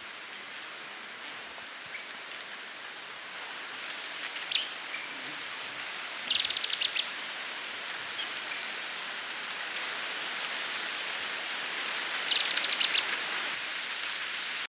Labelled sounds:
Minas Gerais Tyrannulet (Phylloscartes roquettei)